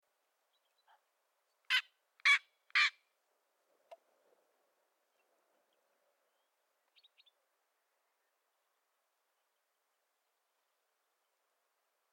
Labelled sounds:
Black-bellied Bustard (Lissotis melanogaster)
- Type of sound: song
- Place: West Coast National Park, Western Cape, South Africa
- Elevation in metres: 0
- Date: 2018-12-12 13:56